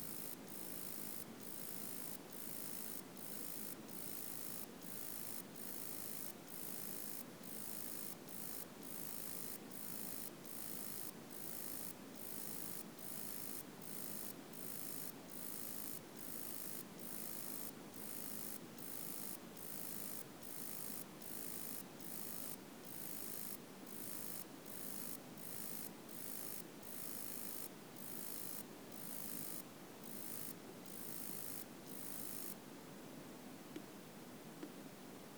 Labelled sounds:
Anelytra fastigata
- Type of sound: calling song